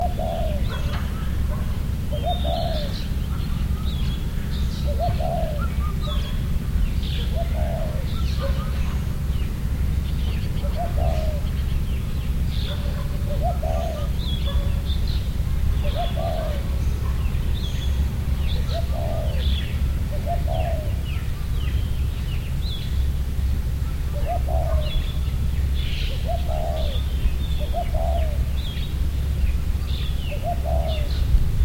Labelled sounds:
Spotted Dove (Spilopelia chinensis)
- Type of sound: song
- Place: Hunan province Yueyang Dong Ting Lake, China
- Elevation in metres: 30
- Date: 2010-06-12